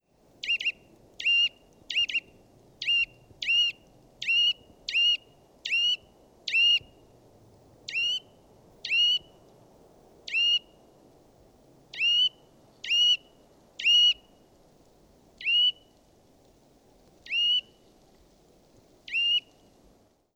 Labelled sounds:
Eurasian Nuthatch (Sitta europaea)
- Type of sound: song
- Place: Bäcksjön, Umeå, Västerbottens län, Sweden
- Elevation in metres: 70
- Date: 2019-02-12 10:00